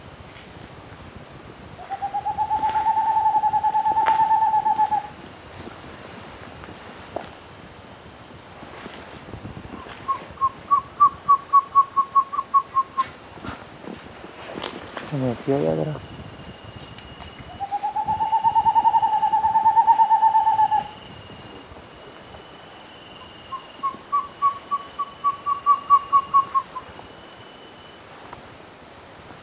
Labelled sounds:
Santa Marta Screech Owl (Megascops gilesi)
- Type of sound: song
- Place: Santa Marta, Magdalena, Colombia
- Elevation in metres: 2300
- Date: 2021-11-27 05:00